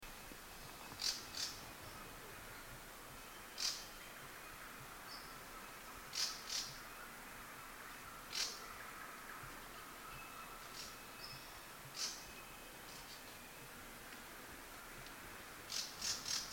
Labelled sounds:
Spectacled Monarch (Symposiachrus trivirgatus)
- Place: Mt. Lewis, Julatten, Queensland, Australia
- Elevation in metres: 1000
- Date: 2021-04-08 09:00